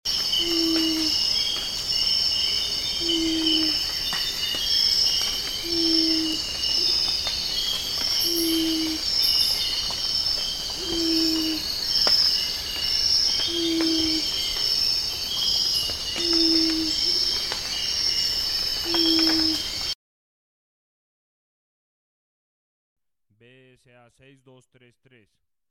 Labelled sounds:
Ruddy Quail-Dove (Geotrygon montana)
- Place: PNN Chiribiquete, cunaré- Amú, Colombia
- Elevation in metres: 350
- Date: 2001-01-02